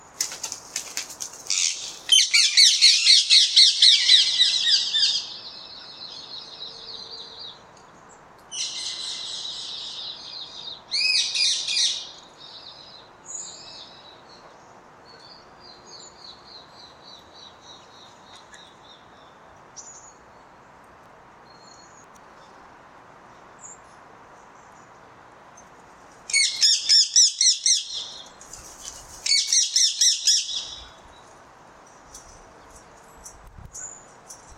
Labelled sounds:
Rose-ringed Parakeet (Psittacula krameri)
- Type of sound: call
- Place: Langgewann, Heidelberg, Baden-Württemberg, DE, Germany
- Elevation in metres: 110
- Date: 2023-12-05 08:11